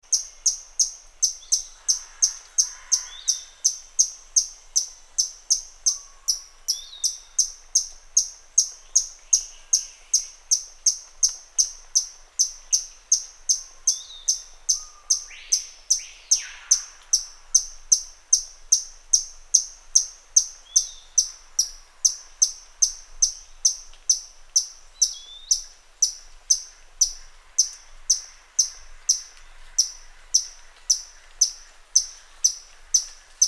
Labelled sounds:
Yellow-browed Tody-Flycatcher (Todirostrum chrysocrotaphum)
- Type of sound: call, song
- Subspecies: chrysocrotaphum
- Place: Porto Velho, Rondônia, Brazil
- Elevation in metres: 120
- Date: 2015-11-04 10:30